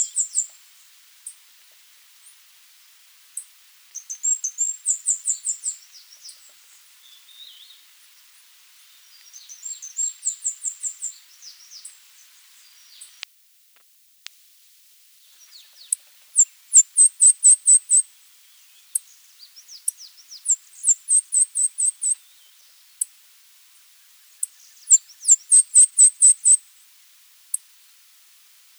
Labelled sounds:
Sao Francisco Sparrow (Arremon franciscanus)
- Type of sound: song